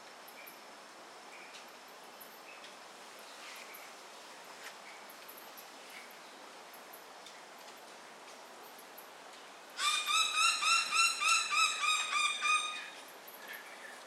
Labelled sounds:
Yellow-browed Melidectes (Melidectes rufocrissalis)
- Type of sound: call?